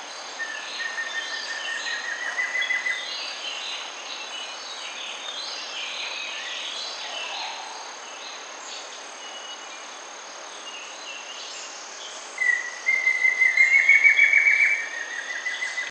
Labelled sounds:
Mayan Antthrush (Formicarius moniliger)
- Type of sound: song